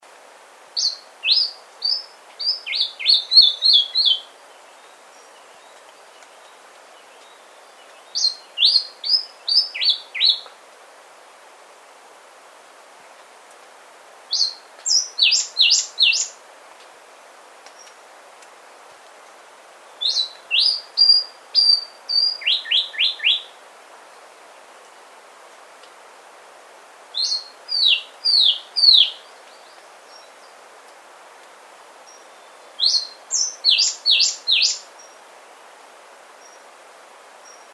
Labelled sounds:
White-rimmed Brushfinch (Atlapetes leucopis)
- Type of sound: song
- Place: Guacamayos Ridge, Napo, Ecuador
- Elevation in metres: 2150
- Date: 2001-08-23 07:30